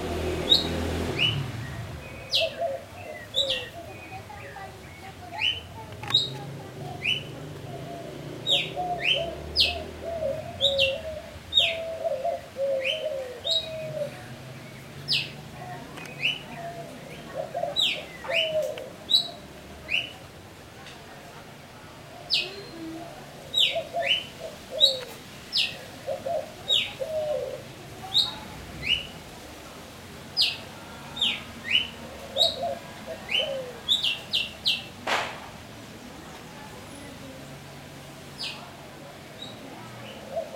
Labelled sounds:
Streak-backed Oriole (Icterus pustulatus)
- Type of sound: song